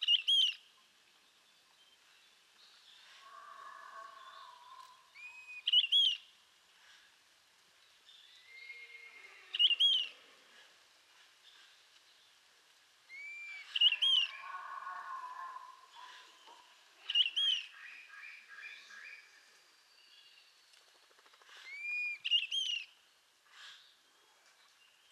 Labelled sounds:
Dusky-capped Flycatcher (Myiarchus tuberculifer)